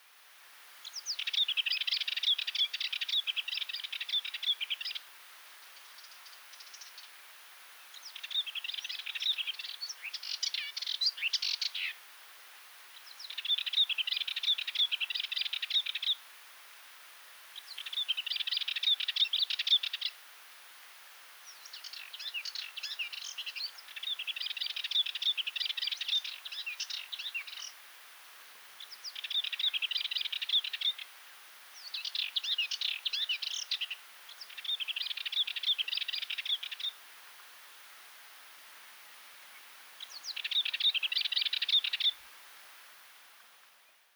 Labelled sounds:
Tristram's Warbler (Curruca deserticola)
- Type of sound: song
- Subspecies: maroccana
- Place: Al Haouz, Marrakech-Tensift-Al Haouz, Morocco
- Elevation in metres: 1700
- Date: 2017-05-12 14:00
- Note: Two males singing, in response to playback. Location approximate